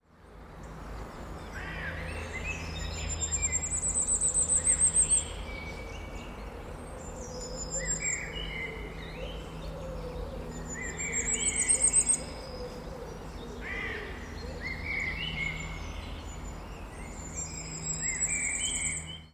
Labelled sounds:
Carrion Crow (Corvus corone)
- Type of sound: song
- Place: Berlin, Berlin, Germany
- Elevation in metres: 70
- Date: 2012-04-20 00:00
- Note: With Firecrest